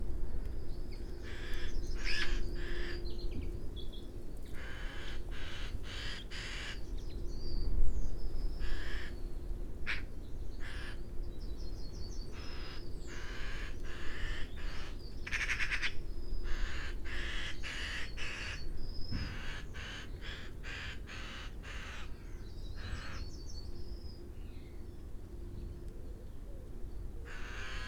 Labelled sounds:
Eurasian Magpie (Pica pica)
- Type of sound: alarm call, call
- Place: Ryedale District (near West Lutton), North Yorkshire, England, United Kingdom
- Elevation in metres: 100
- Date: 2015-03-07 09:07
- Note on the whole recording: Magpie calls ... not filtered ... parabolic ... near possible nest site